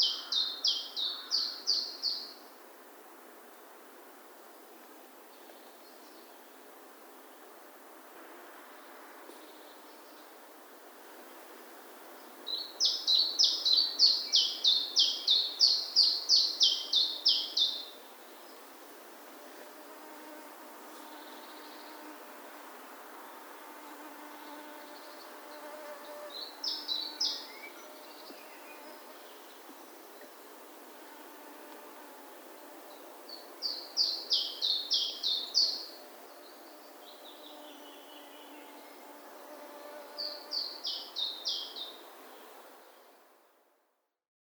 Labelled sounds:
Common Chiffchaff (Phylloscopus collybita)
- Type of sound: song